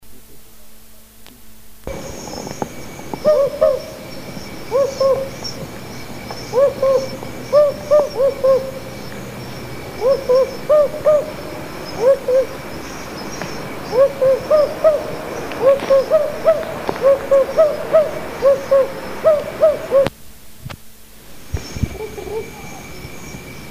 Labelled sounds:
Timor Boobook (Ninox fusca)
- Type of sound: call
- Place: Camplong, Timor, Indonesia
- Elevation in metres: 220
- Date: 1998-07-31 19:30